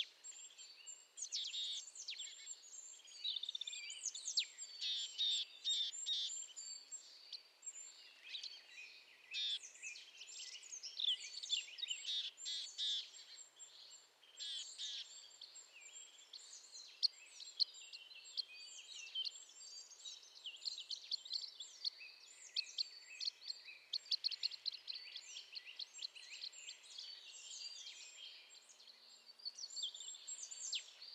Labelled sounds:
Red Crossbill (Loxia curvirostra)